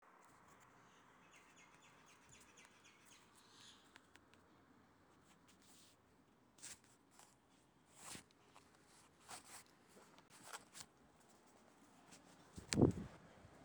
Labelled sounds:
Common Myna (Acridotheres tristis)
- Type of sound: song
- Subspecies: tristis
- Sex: male
- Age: adult
- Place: Collins St at Botany Rd (near Beaconsfield), Council of the City of Sydney, New South Wales, Australia
- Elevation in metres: 10
- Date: 2020-01-09 12:30
- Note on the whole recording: The most noisiest time of day at dusk with clouds, presumably as they are more defensive of their territory as they settle down for the night